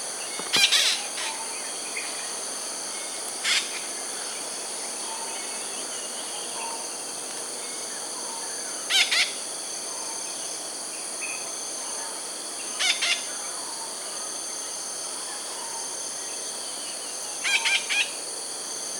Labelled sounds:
Long-tailed Parakeet (Psittacula longicauda)
- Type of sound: call
- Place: Kranji Marshes, Singapore
- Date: 2022-01-23 07:53
- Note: Juveniles